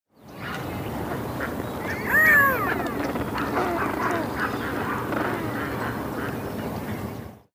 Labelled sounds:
Redhead (Aythya americana)
- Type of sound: call
- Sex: male
- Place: Lake Murray, San Diego County, California, United States
- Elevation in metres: 170
- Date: 2017-01-02 10:16
- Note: dozen Redheads present, I assume the fainter calls are Redhead also but I'm not sure, multiple duck species present